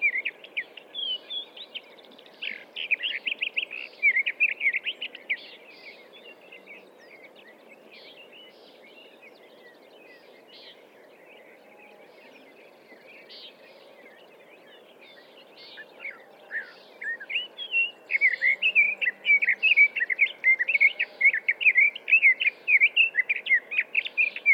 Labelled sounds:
Sage Thrasher (Oreoscoptes montanus)
- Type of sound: song